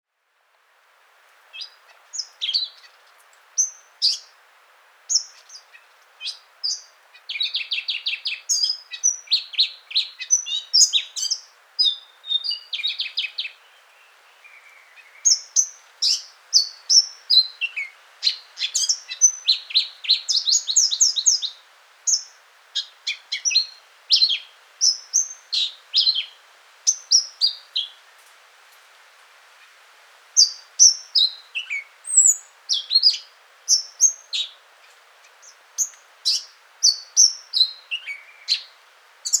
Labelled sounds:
White-tailed Crested Flycatcher (Elminia albonotata)
- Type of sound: song
- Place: Mutinondo Wilderness area, Northern Province, Zambia
- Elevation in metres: 1500
- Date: 2020-05-17